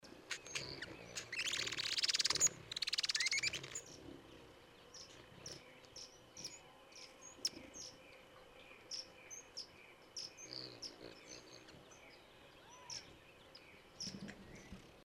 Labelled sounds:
Rivoli's Hummingbird (Eugenes fulgens)
- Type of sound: call, interaction calls
- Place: Portal, Arizona, United States
- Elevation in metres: 1400
- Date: 2015-05-26 19:12
- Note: interaction calls in flight of two adult males, followed by chips of a third, perched bird